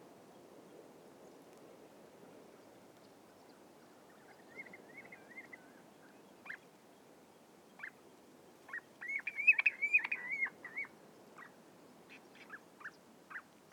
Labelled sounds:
Common Ringed Plover (Charadrius hiaticula)
- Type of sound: call